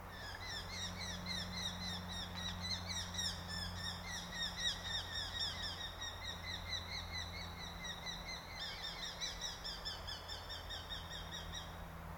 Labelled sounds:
Eurasian Hobby (Falco subbuteo)
- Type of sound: call
- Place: Zagreb, City of Zagreb, Croatia
- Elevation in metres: 120
- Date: 2022-09-06 10:00